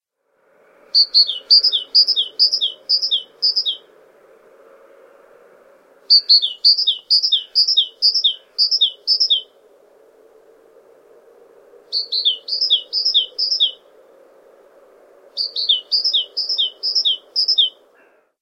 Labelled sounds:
Great Tit (Parus major)
- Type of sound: song
- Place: Hämeenlahti, Jyväskylä, Central Finland, Finland
- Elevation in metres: 80
- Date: 2009-03-30 06:30